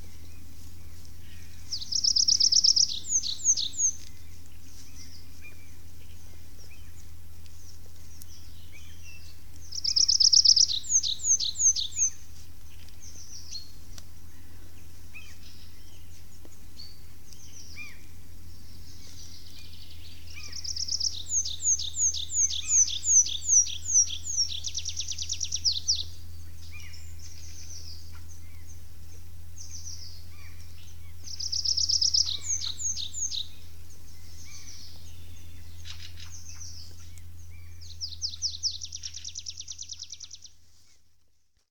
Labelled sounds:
Tree Pipit (Anthus trivialis)
- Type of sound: song